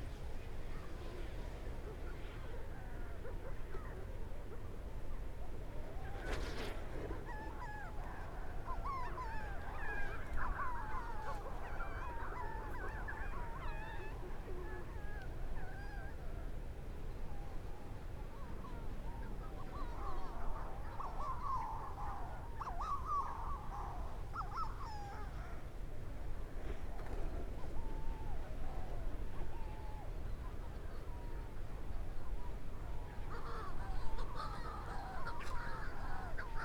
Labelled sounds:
Manx Shearwater (Puffinus puffinus)